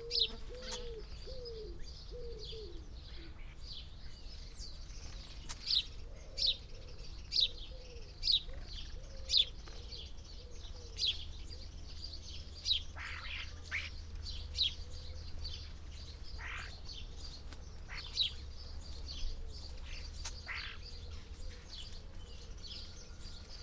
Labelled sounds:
Common Starling (Sturnus vulgaris)